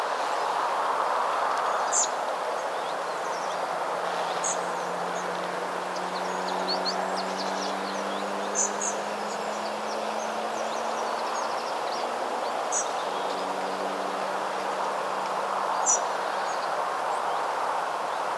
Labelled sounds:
Spotted Flycatcher (Muscicapa striata)
- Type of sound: alarm call, call
- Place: Nansen Hill (near Ventnor), Isle of Wight, England, United Kingdom
- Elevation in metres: 220
- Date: 2023-09-06 07:00